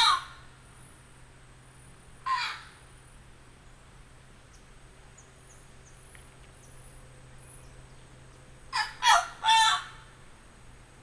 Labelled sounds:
Red-throated Caracara (Ibycter americanus)
- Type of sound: song